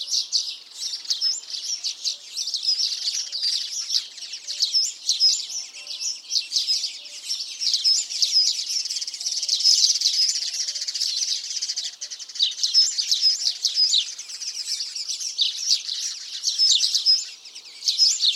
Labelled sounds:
Spanish Sparrow (Passer hispaniolensis)